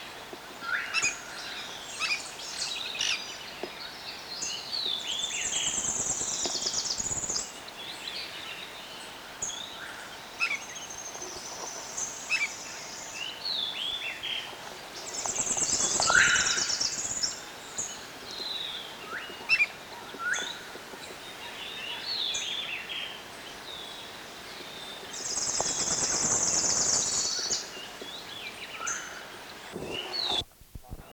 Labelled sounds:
Sooty-crowned Flycatcher (Myiarchus phaeocephalus)
- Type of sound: call